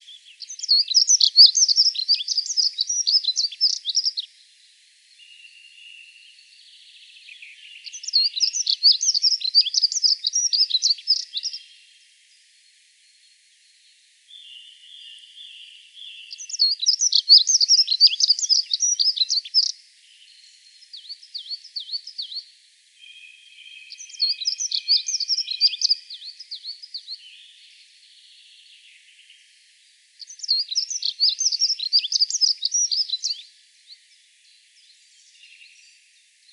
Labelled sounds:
Dunnock (Prunella modularis)
- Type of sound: song
- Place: Germany Augsburg, Siebentischwald, Siebenbrunner Quellflur, Germany
- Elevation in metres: 500
- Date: 2013-04-24 10:00